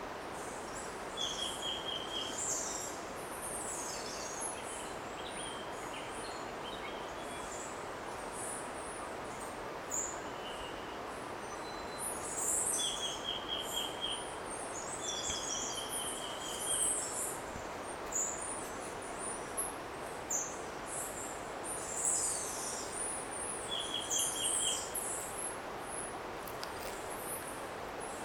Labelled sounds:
Zeledon's Antbird (Percnostola zeledoni)
- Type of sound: song